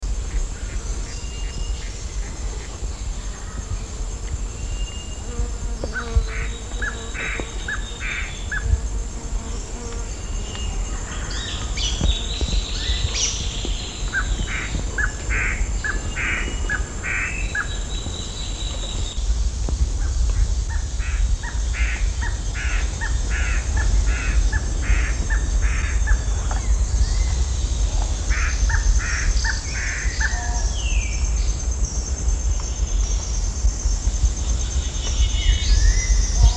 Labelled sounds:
Grey Antbird (Cercomacra cinerascens)
- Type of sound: song
- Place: Mato Grosso; Rio Teles Peres, near Rio Cristalino, Brazil
- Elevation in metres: 240
- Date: 1996-11-12 07:00